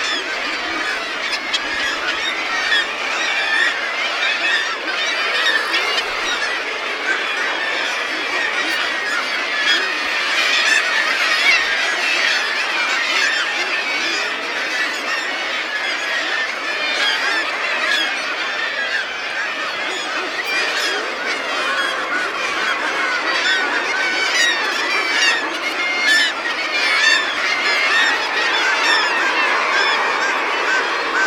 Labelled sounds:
Black-legged Kittiwake (Rissa tridactyla)